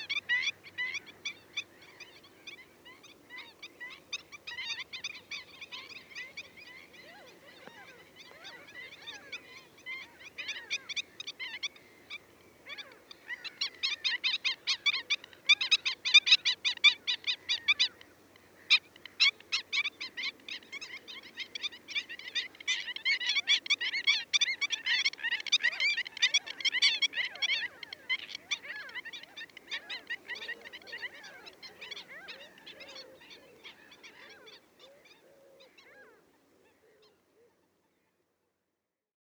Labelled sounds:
Black-winged Stilt (Himantopus himantopus)
- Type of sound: call